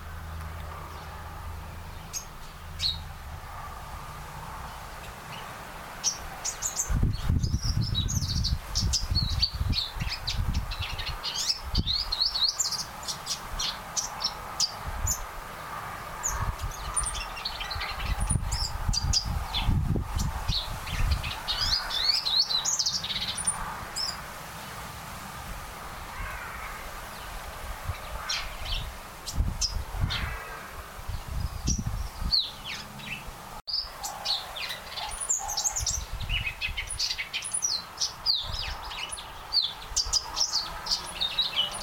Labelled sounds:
White-bellied Sunbird (Cinnyris talatala)